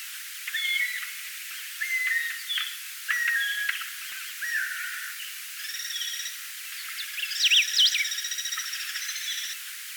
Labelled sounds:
Guira Cuckoo (Guira guira)
- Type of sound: call
- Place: José de la Quintana, Santa María, Córdoba, Argentina
- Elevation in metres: 500
- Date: 2023-07-29 09:00